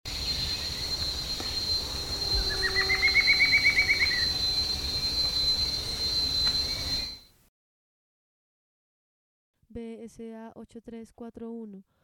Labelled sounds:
Rusty-breasted Antpitta (Grallaricula ferrugineipectus)
- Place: Vereda Los Bohíos, Hacienda Tintiná, Cuenca río Tapias, Guadual y borde de cañada, Colombia
- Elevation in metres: 830
- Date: 2002-03-02